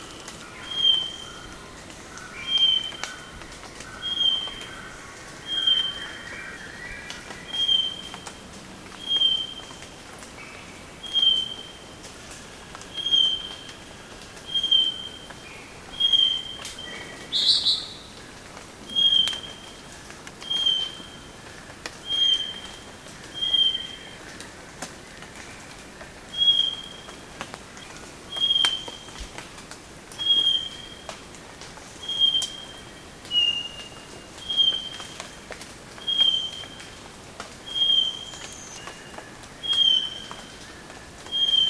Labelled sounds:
White-tailed Flycatcher (Cyornis concretus)
- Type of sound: call, song
- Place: Deomali Road, Joypur Reserve Forest, Dehing Patkai Wildlife Sanctuary, Assam, India
- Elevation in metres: 170
- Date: 2016-01-01 06:30
- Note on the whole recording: Repeated single note sound. A male-female pair seen